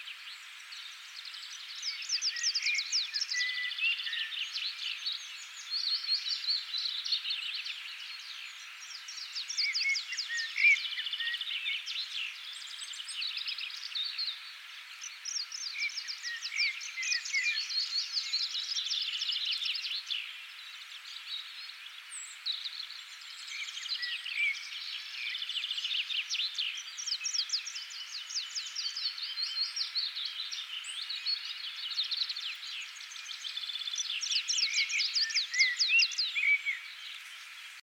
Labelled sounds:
Greenish Warbler (Phylloscopus trochiloides)
- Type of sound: song